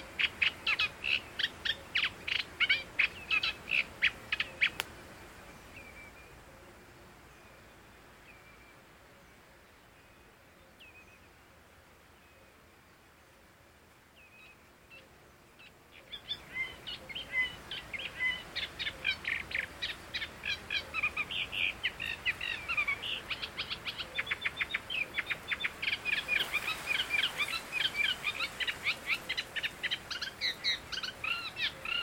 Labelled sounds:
Eurasian Reed Warbler (Acrocephalus scirpaceus)
- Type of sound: song